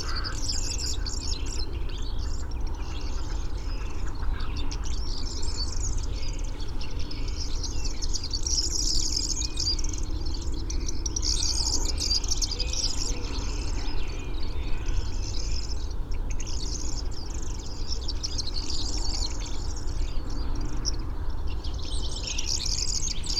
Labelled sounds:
Corn Bunting (Emberiza calandra)